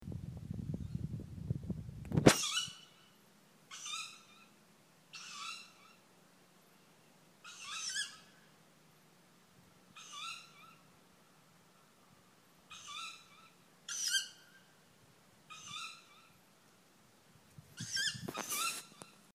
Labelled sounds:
Tawny Owl (Strix aluco)
- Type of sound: begging call, call
- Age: juvenile
- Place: Shaldon, Devon, England, United Kingdom
- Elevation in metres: 50
- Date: 2014-08-08 03:30
- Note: Recorded at night. Two birds sat in a Luccombe Oak (evergreen) calling to each other. Pretty sure it's an owl of some sort but not sure which